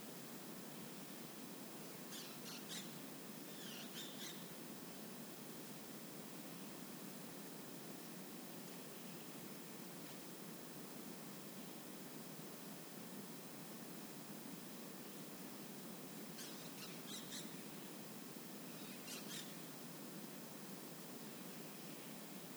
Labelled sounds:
Blossom-headed Parakeet (Psittacula roseata)
- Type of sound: song